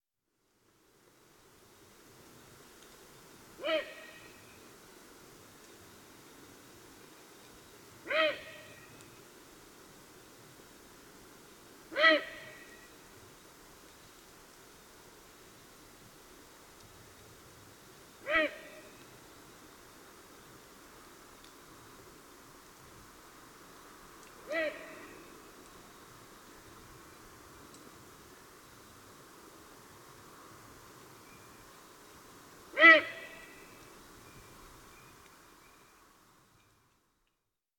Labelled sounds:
Eurasian Eagle-Owl (Bubo bubo)
- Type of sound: flight call
- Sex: male
- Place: Les Baux-de-Provence, Bouches-du-Rhone, Provence-Alpes-Côte d'Azur, France
- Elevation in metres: 170
- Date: 1999-03-30 18:00